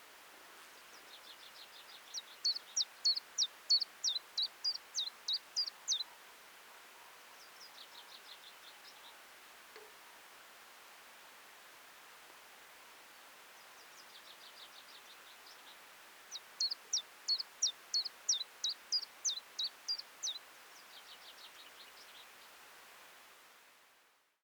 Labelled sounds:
Common Chiffchaff (Phylloscopus collybita)
- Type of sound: song